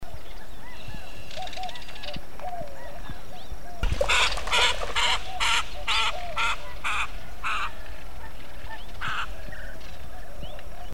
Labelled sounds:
Cinnamon Teal (Spatula cyanoptera)
- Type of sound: call taking off
- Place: San Isidro, Rio La Purisima, Baja Sur, Mexico
- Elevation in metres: 100
- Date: 2007-03-16 07:40
- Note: wintering bird near GPS 26° 12.864’ 112° 01.556’